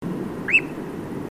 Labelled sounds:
European Nightjar (Caprimulgus europaeus)
- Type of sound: flight call
- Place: Salgesch VS, Switzerland
- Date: 2007-07-07